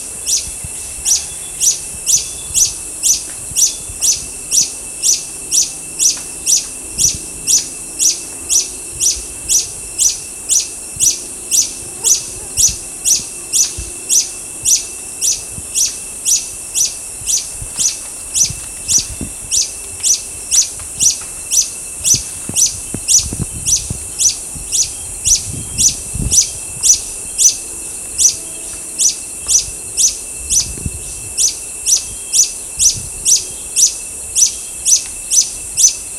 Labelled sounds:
Long-billed Hermit (Phaethornis longirostris)
- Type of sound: song